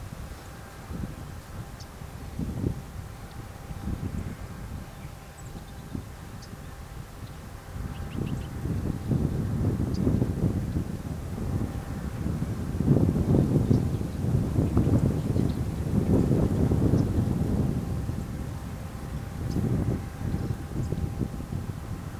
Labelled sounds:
Chinese Grey Shrike (Lanius sphenocercus)
- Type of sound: call